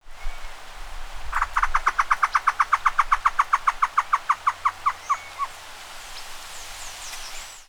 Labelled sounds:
Great Antshrike (Taraba major)
- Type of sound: song
- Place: Pooks Hill Lodge (near Springfield), Cayo District, Belize
- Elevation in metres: 90
- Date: 2023-04-20 11:15